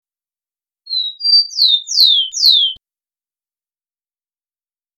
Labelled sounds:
Rufous-collared Sparrow (Zonotrichia capensis)
- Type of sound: Song
- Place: São Paulo, Brazil
- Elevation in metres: 740
- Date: 2007-01-10 07:20